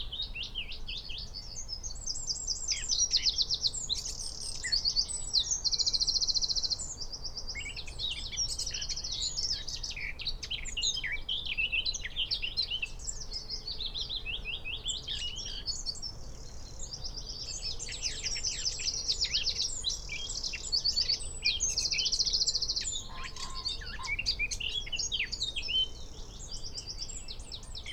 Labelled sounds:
Eurasian Blackcap (Sylvia atricapilla)
- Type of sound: song
- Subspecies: atricapilla
- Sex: male
- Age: adult
- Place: Ryedale District, (near West Lutton), North Yorkshire, England, United Kingdom
- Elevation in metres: 100
- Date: 2020-04-23 05:55
- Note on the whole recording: Blackcap song ... xlr mics in SASS on tripod to Zoom H5 ... not filtered ... background noise ... taken from extended recording